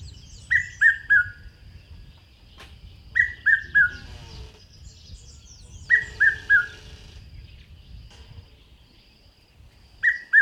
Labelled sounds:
Red-chested Cuckoo (Cuculus solitarius)